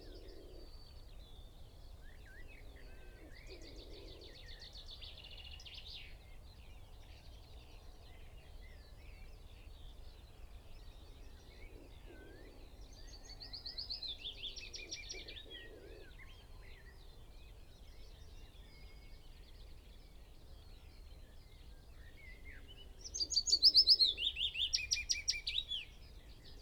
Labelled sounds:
Willow Warbler (Phylloscopus trochilus)
- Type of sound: song